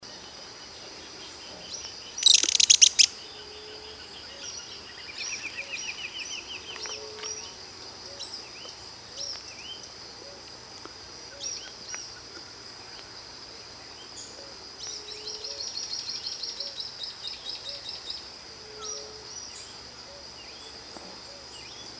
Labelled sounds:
Minas Gerais Tyrannulet (Phylloscartes roquettei)
- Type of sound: song
- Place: Pirapora, MG. Córrego dos Ovos, Brazil
- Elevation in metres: 500
- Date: 1999-12-18 07:14